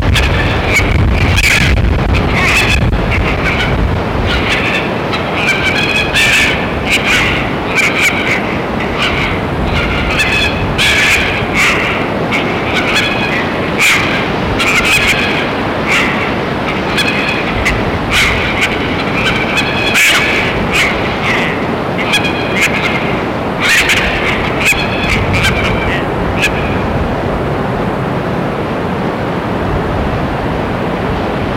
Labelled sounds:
Red-tailed Tropicbird (Phaethon rubricauda)
- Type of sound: call